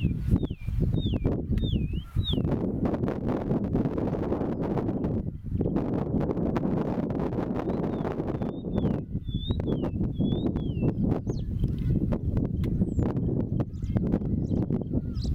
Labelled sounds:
Kalahari Scrub Robin (Cercotrichas paena)
- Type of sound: call